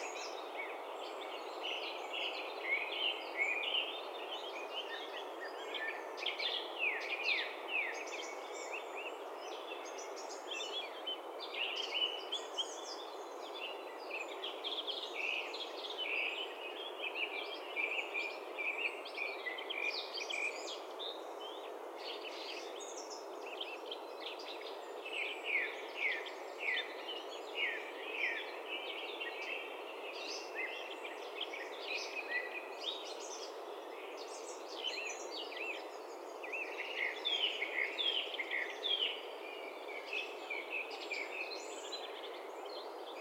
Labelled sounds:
Song Thrush (Turdus philomelos)
- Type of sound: song